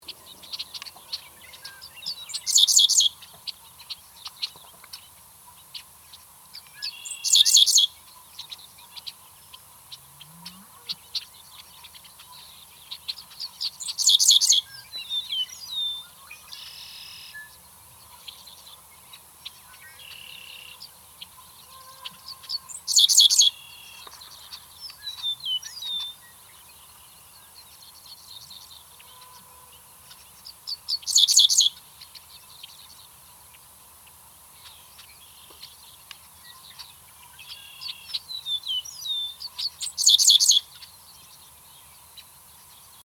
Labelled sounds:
Dickcissel (Spiza americana)
- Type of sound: song
- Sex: male
- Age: adult
- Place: Benton (near Burlington), Des Moines County, Iowa, United States
- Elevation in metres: 220
- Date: 2020-07-23 07:00
- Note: About 10m away in soybean field